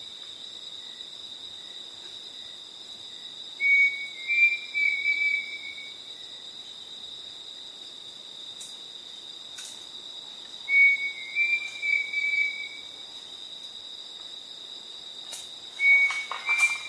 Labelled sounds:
Pavonine Cuckoo (Dromococcyx pavoninus)
- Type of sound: song